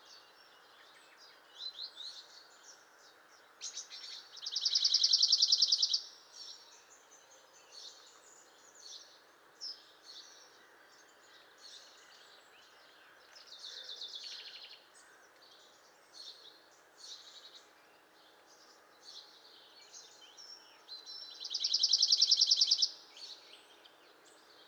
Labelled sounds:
Cirl Bunting (Emberiza cirlus)